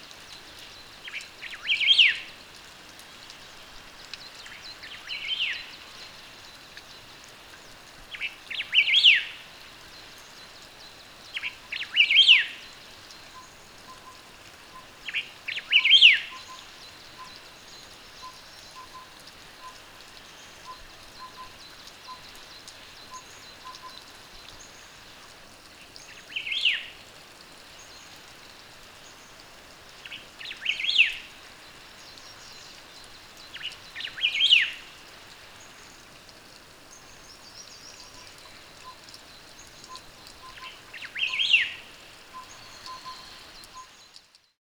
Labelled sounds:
Variegated Laughingthrush (Trochalopteron variegatum)
- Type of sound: call